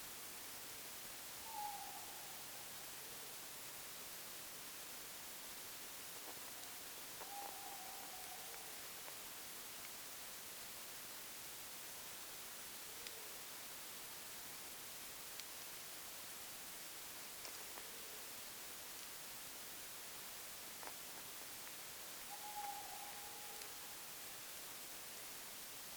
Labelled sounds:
Tawny Owl (Strix aluco)
- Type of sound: song
- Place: Nanchez, Jura, Bourgogne-Franche-Comté, France
- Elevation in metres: 1000
- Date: 2021-03-26 23:00